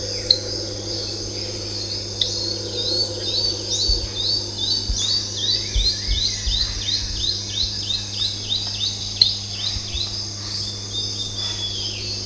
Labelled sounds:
Plain-throated Antwren (Isleria hauxwelli)
- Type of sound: song